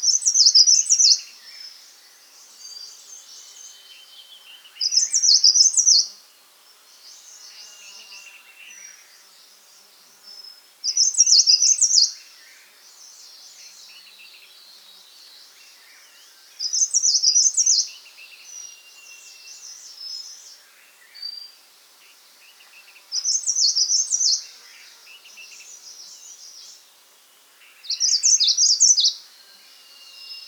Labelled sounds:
Davison's Leaf Warbler (Phylloscopus intensior)
- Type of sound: song